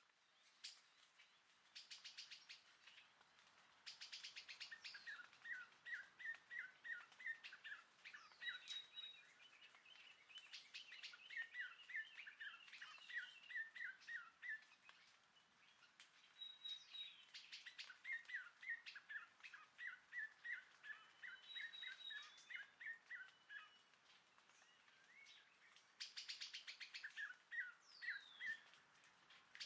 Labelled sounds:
Grey-headed Bristlebill (Bleda canicapillus)
- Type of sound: call, song
- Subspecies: canicapillus
- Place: Libassa Ecolodge, Margibi, Liberia
- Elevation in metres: 10
- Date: 2015-05-31 10:30
- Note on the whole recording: Background species most likely Red-cheeked Wattle-eye and Slender-billed Greenbul